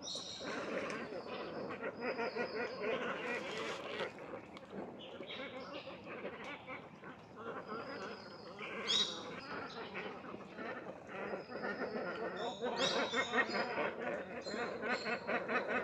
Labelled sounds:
Great Cormorant (Phalacrocorax carbo)
- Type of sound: call